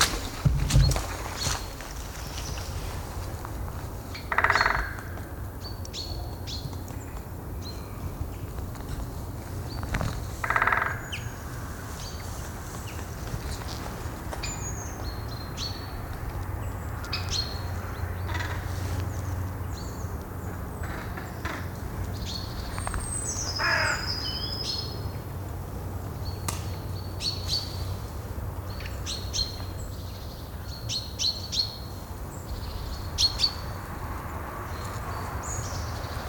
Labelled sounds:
Great Spotted Woodpecker (Dendrocopos major)